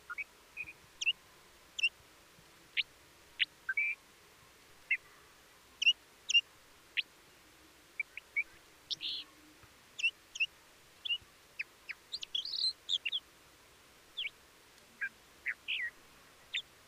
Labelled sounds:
Red Crossbill (Loxia curvirostra)